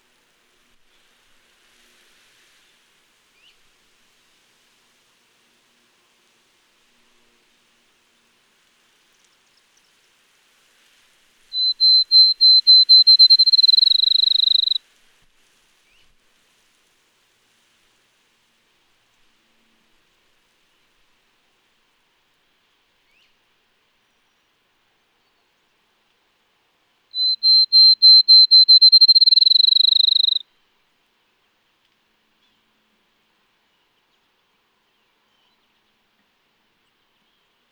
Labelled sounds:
Field Sparrow (Spizella pusilla)
- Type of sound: song